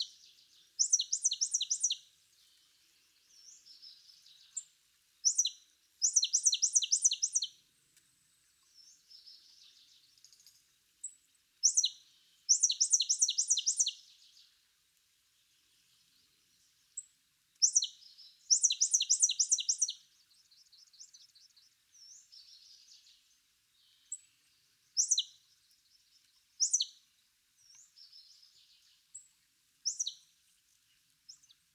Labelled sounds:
Bridled Sparrow (Peucaea mystacalis)
- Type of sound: call